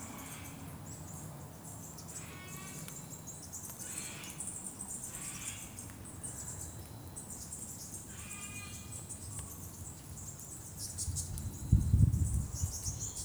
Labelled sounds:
Brown Thornbill (Acanthiza pusilla)